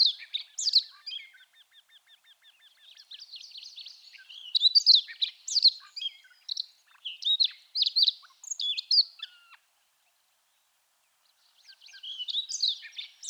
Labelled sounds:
Siberian Rubythroat (Calliope calliope)
- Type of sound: song